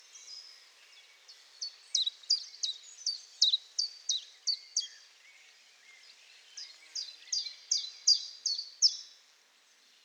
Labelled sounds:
Common Chiffchaff (Phylloscopus collybita)
- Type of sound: song
- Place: Moisson, Yvelines, Île-de-France, France
- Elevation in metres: 30
- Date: 2020-03-14 07:30